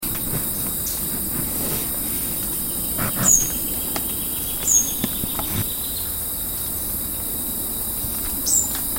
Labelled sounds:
Rufous Gnateater (Conopophaga lineata)
- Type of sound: song
- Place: Piracaia, São Paulo, Brazil
- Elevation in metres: 850
- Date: 2014-04-02 06:00